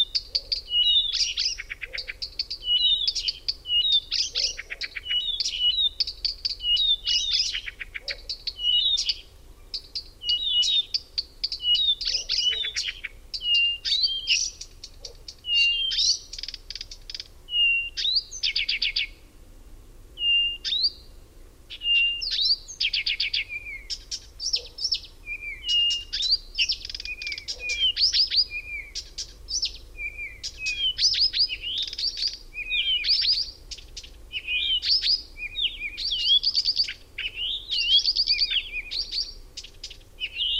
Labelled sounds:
Blyth's Reed Warbler (Acrocephalus dumetorum)